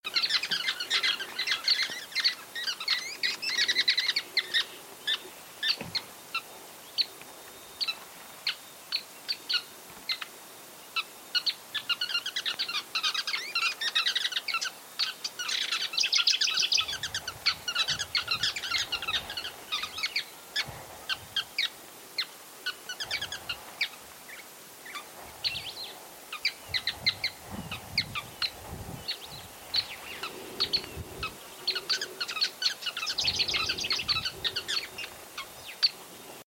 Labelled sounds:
Sociable Weaver (Philetairus socius)
- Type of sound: song
- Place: Fraserburg, Namakwa, Northern Cape, South Africa
- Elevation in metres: 1100
- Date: 2016-08-14 16:30
- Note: A flock of these weavers seen going in and out of a large active nest in a quiver tree in later winter